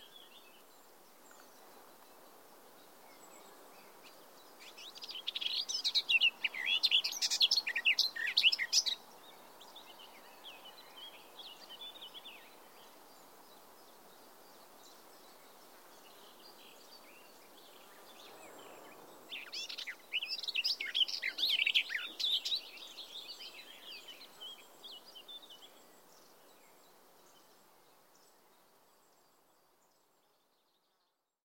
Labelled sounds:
Garden Warbler (Sylvia borin)
- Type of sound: song